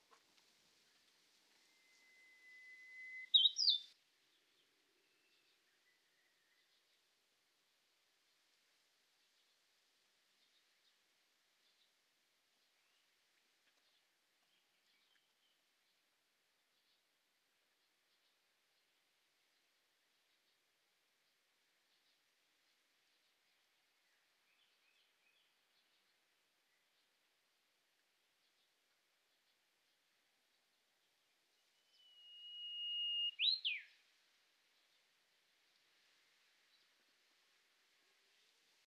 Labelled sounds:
Brown-flanked Bush Warbler (Horornis fortipes)
- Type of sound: song